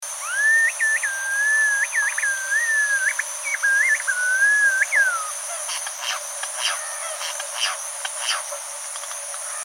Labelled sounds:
Grey-fronted Green Pigeon (Treron affinis)
- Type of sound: call, song
- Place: Goncoi, Aldona, Bardez, Goa, India
- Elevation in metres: 20
- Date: 2014-10-26 10:30